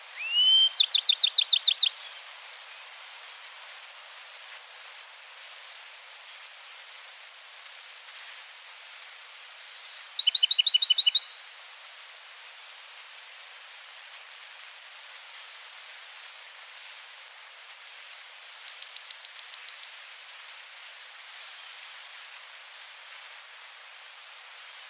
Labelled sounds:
Bachman's Sparrow (Peucaea aestivalis)
- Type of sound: song